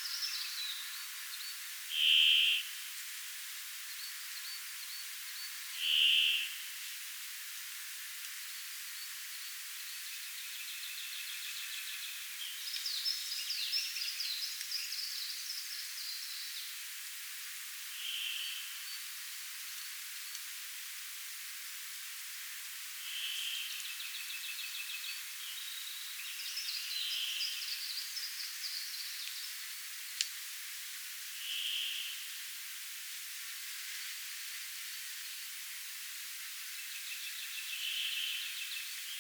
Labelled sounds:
Brambling (Fringilla montifringilla)
- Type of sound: call